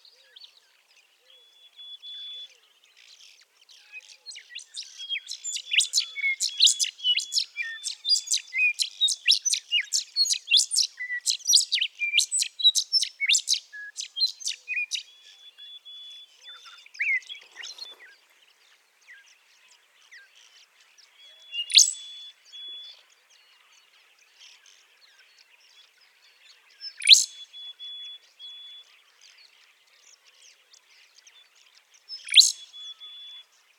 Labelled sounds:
Rufous Songlark (Cincloramphus mathewsi)